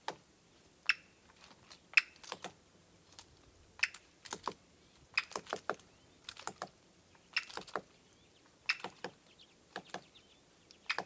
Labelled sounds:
Black-backed Woodpecker (Picoides arcticus)